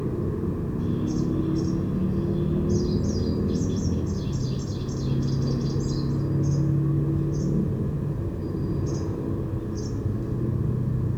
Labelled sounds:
White Wagtail (Motacilla alba)
- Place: Leno, Provincia di Brescia, Lombardia, Italy
- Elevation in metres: 70
- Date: 2022-09-13 22:00
- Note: Motacilla cinerea? Motacilla alba?